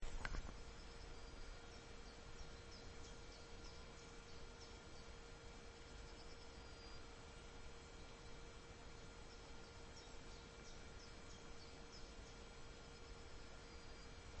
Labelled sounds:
Common Chiffchaff (Phylloscopus collybita)
- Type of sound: song
- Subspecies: collybita
- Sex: male
- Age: adult
- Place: Gmina Chrzanów (near Płaza), Powiat chrzanowski, Małopolskie, Poland
- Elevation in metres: 360
- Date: 2021-05-02 11:50
- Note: singing at the edge of the forest